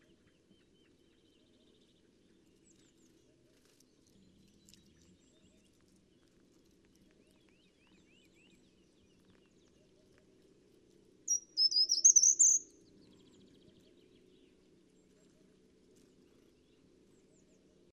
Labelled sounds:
Short-toed Treecreeper (Certhia brachydactyla)
- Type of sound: song